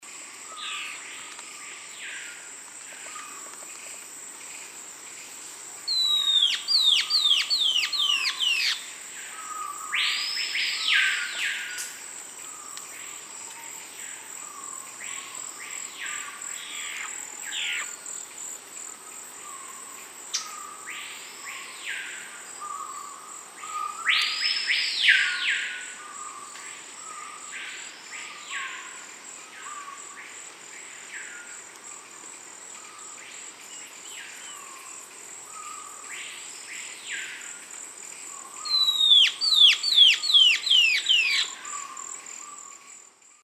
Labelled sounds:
Bare-eyed Antbird (Rhegmatorhina gymnops)
- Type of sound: call, song
- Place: Floresta Nacional do Tapajós, km67, Brazil
- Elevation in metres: 170
- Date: 2000-11-25 09:49
- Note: Terra firme forest. Two songs and one 'chik' call